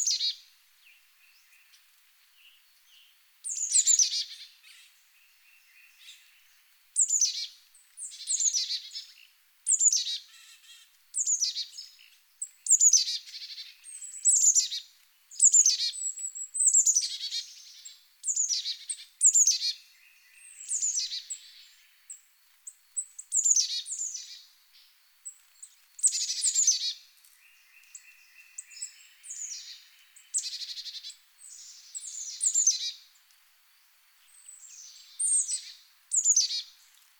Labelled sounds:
Carolina Chickadee (Poecile carolinensis)
- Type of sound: call